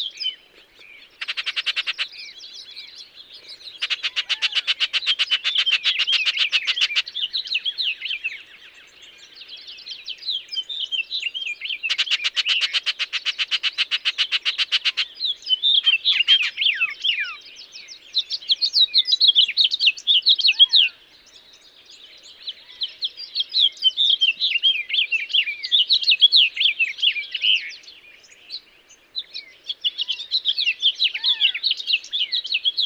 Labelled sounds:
Bullock's Oriole (Icterus bullockii)